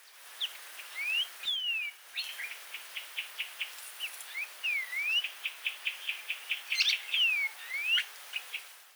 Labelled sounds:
Glossy-backed Drongo (Dicrurus divaricatus)
- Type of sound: call
- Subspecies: divaricatus
- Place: Kafountine, Bignona, Casamance, Senegal
- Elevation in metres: 10
- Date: 2019-05-19 07:30